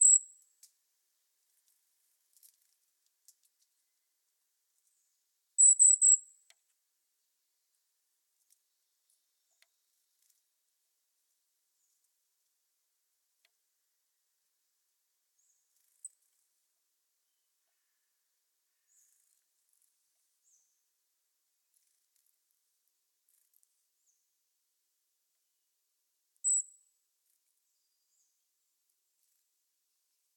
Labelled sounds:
Goldcrest (Regulus regulus)
- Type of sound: call